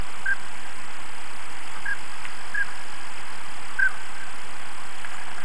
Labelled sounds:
Yellow-billed Pintail (Anas georgica)
- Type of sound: flight call, song
- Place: Campo Belo do Sul, Santa Catarina, Brazil
- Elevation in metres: 900
- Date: 2011-06-17 13:32